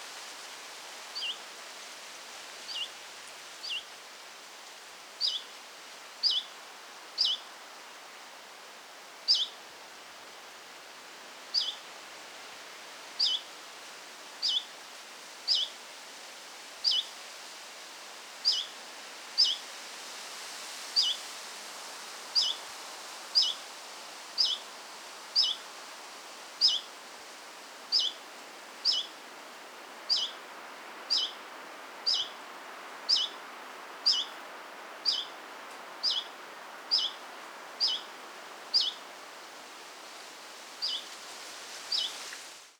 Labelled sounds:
Common Chiffchaff (Phylloscopus collybita)
- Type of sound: sweeoo call